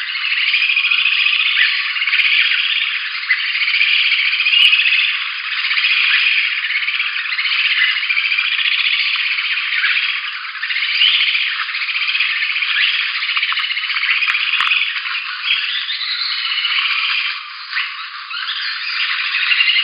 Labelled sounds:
Purus Jacamar (Galbalcyrhynchus purusianus)
- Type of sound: alarm call